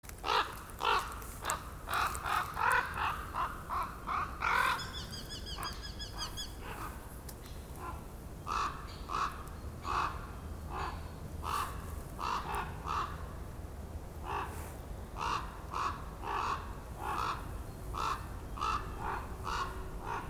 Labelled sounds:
Northern Raven (Corvus corax)
- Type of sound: alarm call, flight call
- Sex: female, male
- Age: adult
- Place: Krasnoarmeysky District, Chuvashia, Russian Federation
- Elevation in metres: 160
- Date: 2020-05-06 09:00